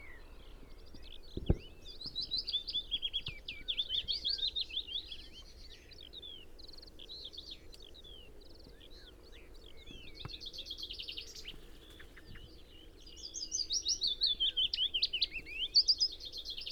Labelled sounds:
Willow Warbler (Phylloscopus trochilus)
- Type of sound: song
- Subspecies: trochilus
- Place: Ryedale District (near Helperthorpe), North Yorkshire, England, United Kingdom
- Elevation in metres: 90
- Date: 2020-06-26 07:33